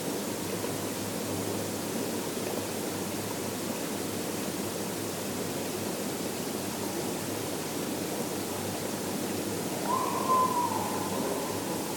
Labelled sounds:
Tawny Owl (Strix aluco)
- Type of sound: song